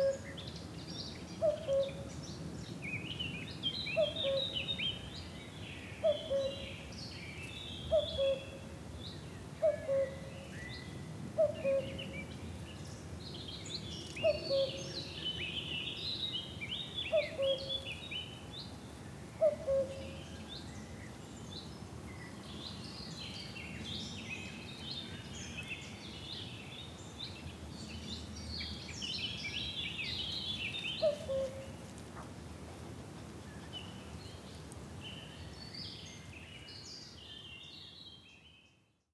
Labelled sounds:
Common Cuckoo (Cuculus canorus)